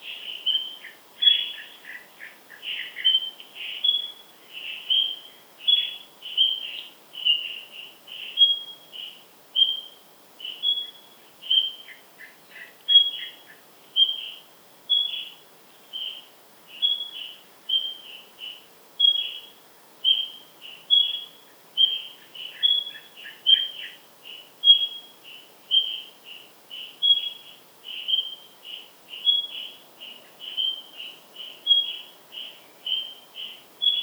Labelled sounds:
Olive Sunbird (Cyanomitra olivacea)
- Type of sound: song